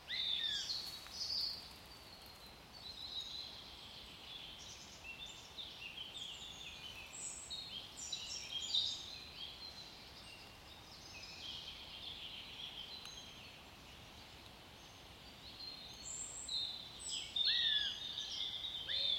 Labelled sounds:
Northern Goshawk (Accipiter gentilis)
- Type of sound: begging call